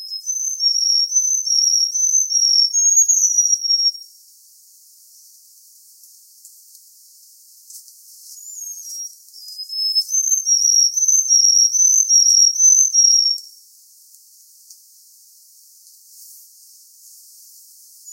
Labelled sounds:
Rufous-browed Flycatcher (Anthipes solitaris)
- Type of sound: song